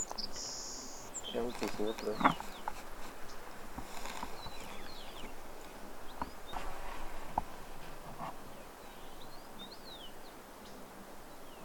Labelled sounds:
Savannah Sparrow (Passerculus sandwichensis)
- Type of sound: song
- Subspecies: wetmorei
- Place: Todos Santos Cuchumatan, Todos Santos Cuchumatán, Huehuetenango Department, Guatemala
- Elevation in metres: 3475
- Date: 2022-04-12 06:30